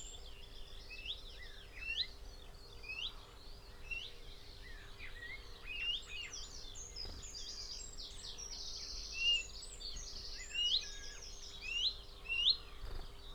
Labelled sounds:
Willow Warbler (Phylloscopus trochilus)